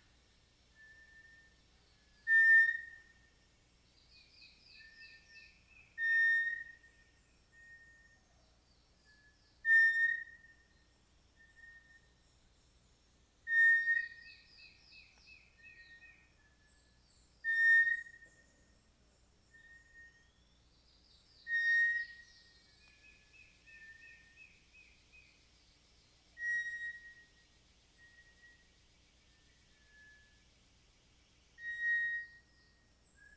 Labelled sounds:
Cinereous Tinamou (Crypturellus cinereus)
- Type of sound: song